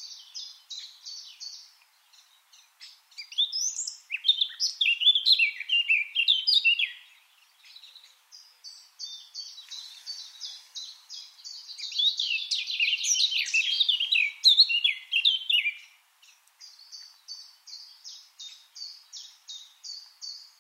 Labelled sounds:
Eurasian Blackcap (Sylvia atricapilla)
- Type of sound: song